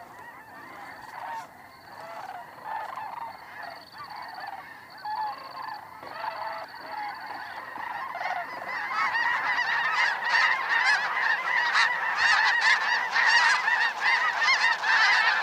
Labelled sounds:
Snow Goose (Anser caerulescens)
- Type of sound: flight call